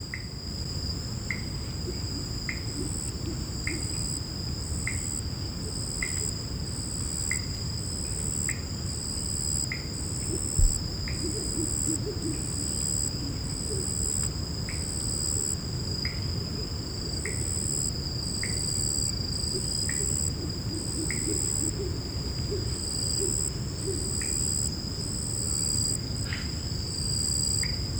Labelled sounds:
Orange Fruit Dove (Ptilinopus victor)
- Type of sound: call
- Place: Cakaudrove, Northern Division, Fiji
- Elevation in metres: 280
- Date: 2017-07-30 08:01